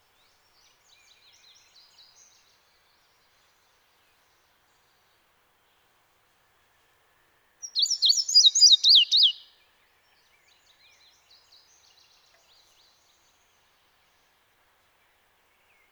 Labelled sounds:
Indigo Bunting (Passerina cyanea)
- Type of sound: song